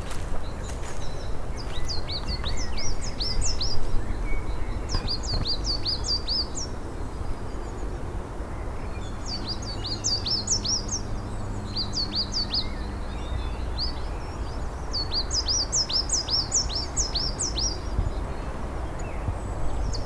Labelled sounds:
Coal Tit (Periparus ater)
- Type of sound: song